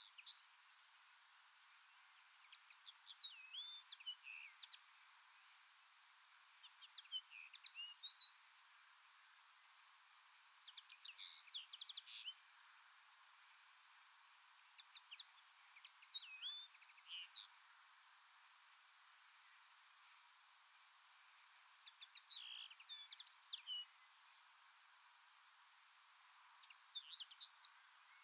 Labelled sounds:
Common Linnet (Linaria cannabina)
- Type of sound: song